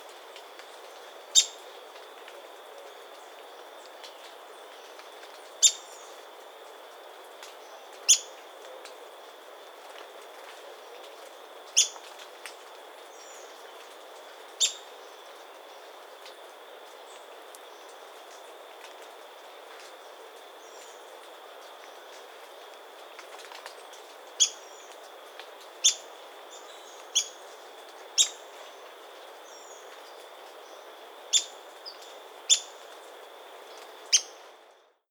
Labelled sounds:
Montane Foliage-gleaner (Anabacerthia striaticollis)
- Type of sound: call
- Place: Santuario de Flora y Fauna Otún-Quimbaya, Pereira, Risaralda, Colombia
- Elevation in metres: 1700
- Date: 2018-11-14 17:45